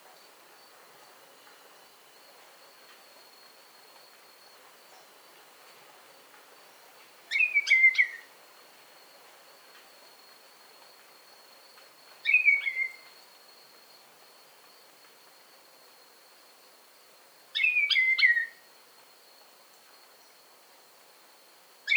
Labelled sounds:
Sooty-headed Wren (Pheugopedius spadix)
- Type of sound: song